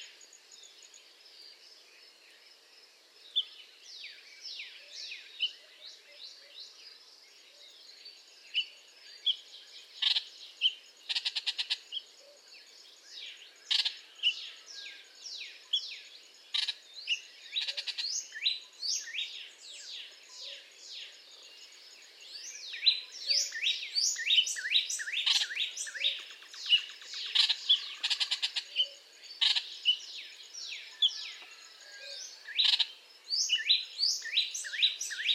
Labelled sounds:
Streak-backed Oriole (Icterus pustulatus)